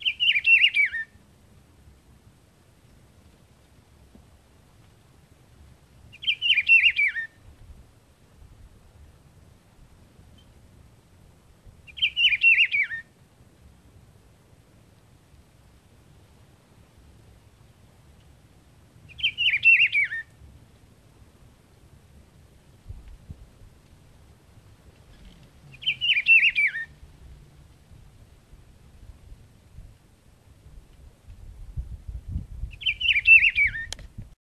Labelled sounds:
Rufous-browed Peppershrike (Cyclarhis gujanensis)
- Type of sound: song